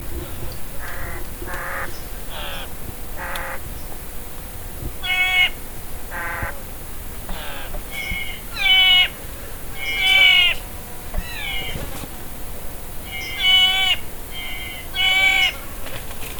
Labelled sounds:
Plush-crested Jay (Cyanocorax chrysops)
- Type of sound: call
- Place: Panga Research Station, Minas Gerais, Brazil
- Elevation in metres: 700
- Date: 2011-05-17 11:00